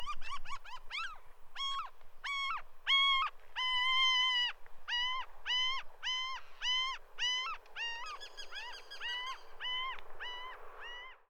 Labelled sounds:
Franklin's Gull (Leucophaeus pipixcan)
- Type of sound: flight call
- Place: Freezeout Lake WMA, Fairfield, Montana, United States
- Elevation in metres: 1150
- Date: 2008-06-23 16:48